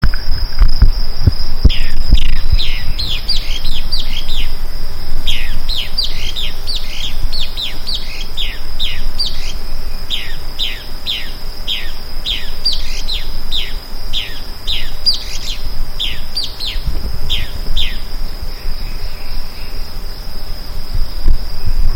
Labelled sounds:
Three-striped Flycatcher (Conopias trivirgatus)
- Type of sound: alarm call, duet
- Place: RPPN Serra Bonita, Camacan, BA, Brazil
- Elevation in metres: 850
- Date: 2009-12-06 15:30